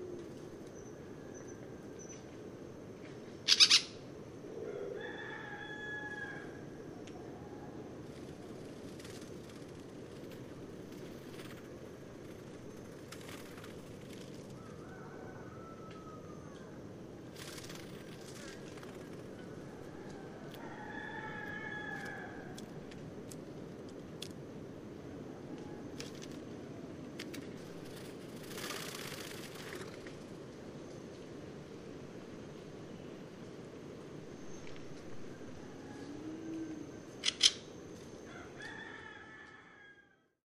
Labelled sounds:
Rarotonga Monarch (Pomarea dimidiata)
- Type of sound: call